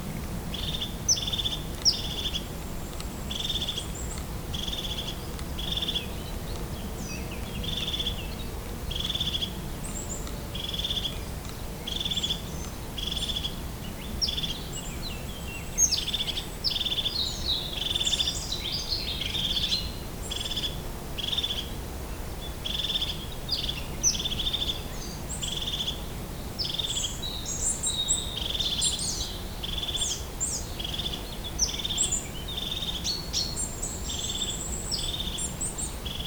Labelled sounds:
European Crested Tit (Lophophanes cristatus)
- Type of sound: alarm call
- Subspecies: mitratus
- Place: Haut-Jura, Divonne, Ain, France
- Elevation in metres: 1400
- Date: 2013-07-17 09:00
- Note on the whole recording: In response to imitation of Pygmy Owl